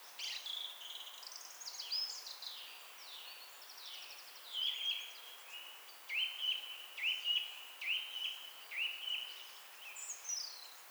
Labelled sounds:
Song Thrush (Turdus philomelos)
- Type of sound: song